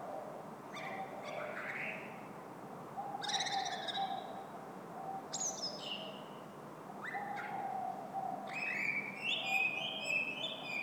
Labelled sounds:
Chinese Blackbird (Turdus mandarinus)